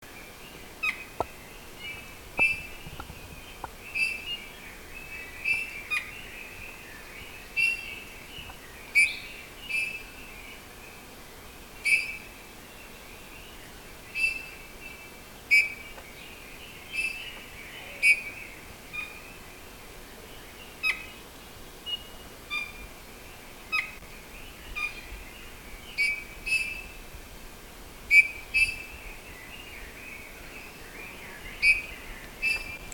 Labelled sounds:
Iiwi (Drepanis coccinea)
- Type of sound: call
- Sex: male
- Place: Hakalau NWR, E slope Mauna Kea, Hawai'i (Big Island), HA, United States
- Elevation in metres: 1850
- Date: 2010-06-16 14:30